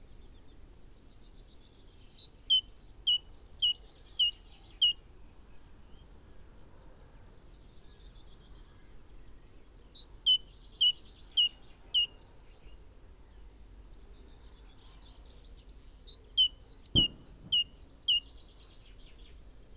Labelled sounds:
Great Tit (Parus major)
- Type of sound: song